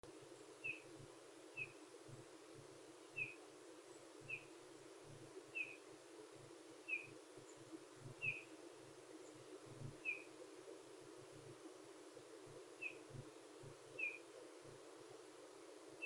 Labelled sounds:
Eurasian Bullfinch (Pyrrhula pyrrhula)
- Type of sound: call
- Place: Augsburg, Siebenbrunn-Süd north, Germany
- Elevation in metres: 500
- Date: 2017-10-14 08:00